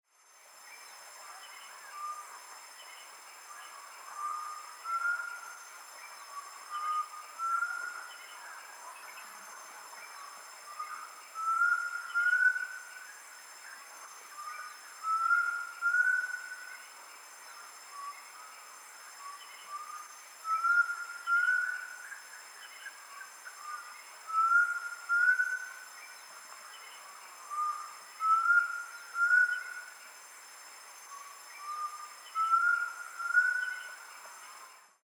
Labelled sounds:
Black Cuckoo (Cuculus clamosus)
- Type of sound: song
- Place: Mubwindi trail, Ruhija, Bwindi Impenetrable Forest, Uganda
- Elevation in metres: 2200
- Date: 2015-02-27 12:54